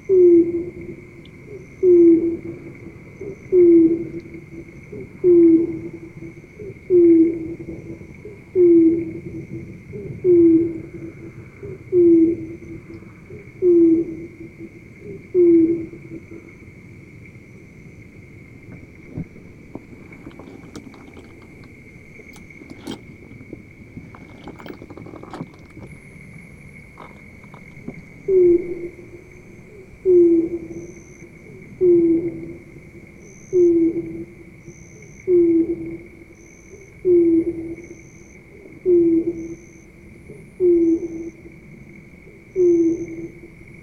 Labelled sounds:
Japanese Night Heron (Gorsachius goisagi)
- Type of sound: song